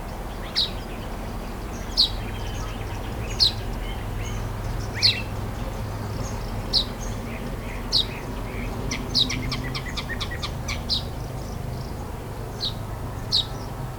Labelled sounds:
Daurian Starling (Agropsar sturninus)